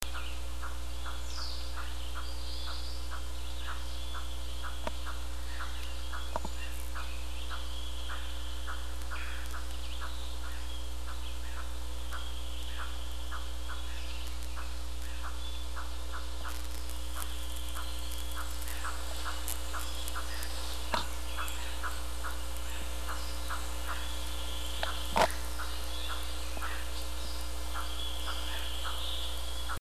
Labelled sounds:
White-shouldered Antshrike (Thamnophilus aethiops)
- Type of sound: call
- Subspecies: distans
- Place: Engenho cachoeira Linda, Barreiros, Pernambuco, Brazil
- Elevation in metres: 60
- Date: 2009-02-26 9:00